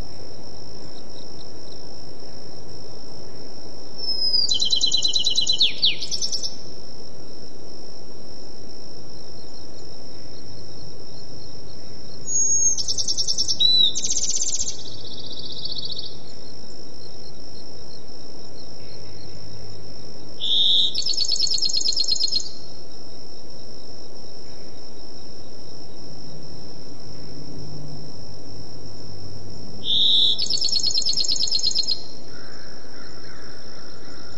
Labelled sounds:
Bachman's Sparrow (Peucaea aestivalis)
- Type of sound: song